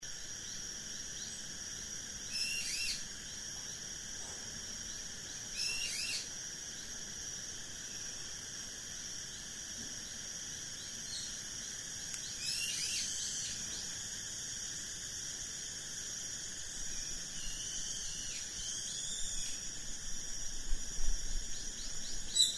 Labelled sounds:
Brown-eared Bulbul (Hypsipetes amaurotis)
- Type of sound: call, song
- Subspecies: nagamichii
- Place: Lanyu Township, Taitung County, Taiwan Province, Taiwan
- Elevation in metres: 100
- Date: 2015-04-10 09:21